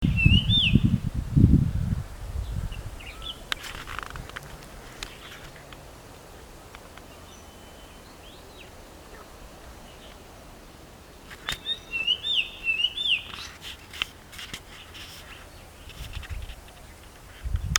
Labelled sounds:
Black-winged Cuckooshrike (Lalage melaschistos)
- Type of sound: song
- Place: Ji Island, Nanji wetlands reserve, Jiangxi, China
- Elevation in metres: 20
- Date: 2014-05-11 14:00
- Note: One of several migrant males at this site. Singing from 5m up in tree